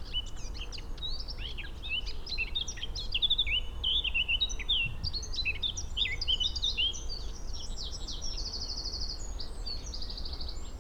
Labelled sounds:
Eurasian Blackcap (Sylvia atricapilla)
- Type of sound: song